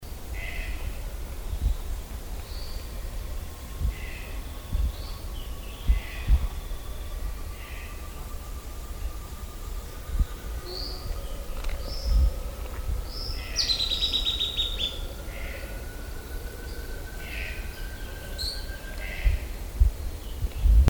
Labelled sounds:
Cryptic Antthrush (Chamaeza meruloides)
- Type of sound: song
- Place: Brazil Parque Nacional Itatiaia (Hotel Simon), Rio de Janeiro, Brazil
- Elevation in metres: 1080
- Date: 2004-02-19